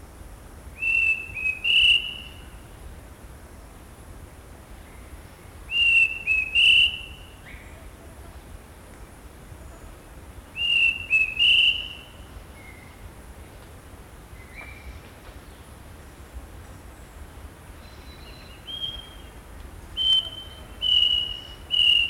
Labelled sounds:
Brush Cuckoo (Cacomantis variolosus)
- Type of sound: song